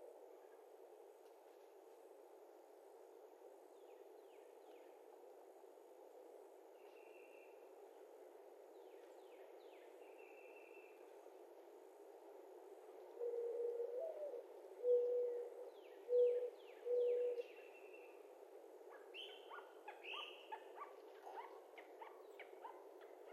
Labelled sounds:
Mourning Dove (Zenaida macroura)
- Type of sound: song